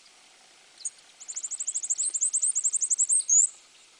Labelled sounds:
Fawn-breasted Tanager (Pipraeidea melanonota)
- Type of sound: flight call, song
- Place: Vacaria, Rio Grande do Sul, Brazil
- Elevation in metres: 950
- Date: 2012-09-02 08:29